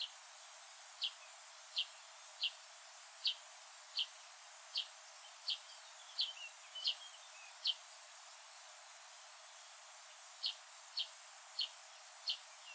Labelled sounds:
Eurasian Tree Sparrow (Passer montanus)